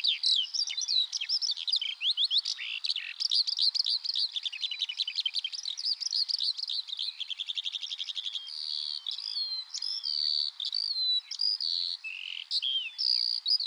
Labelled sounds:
Eurasian Skylark (Alauda arvensis)
- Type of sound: song